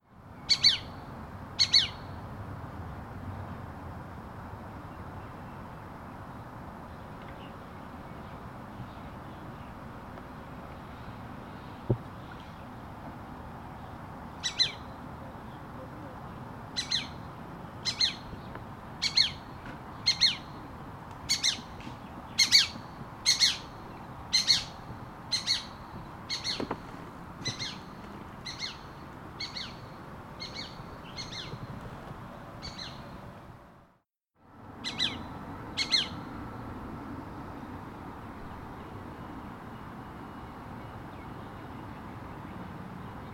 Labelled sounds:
Shikra (Accipiter badius)
- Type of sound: call
- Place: Abu Dhabi Golf Club, Abu Dhabi, United Arab Emirates
- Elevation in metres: 10
- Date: 2020-01-30 17:30
- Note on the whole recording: Same bird as featured on XC523462. Bird calling noisily and persistently from dense ornamental hedge. Two cuts taken a short time apart included